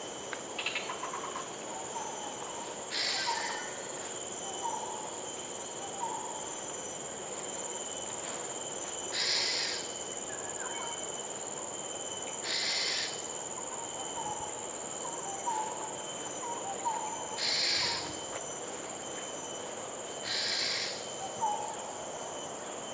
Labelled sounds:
Greater Racket-tailed Drongo (Dicrurus paradiseus)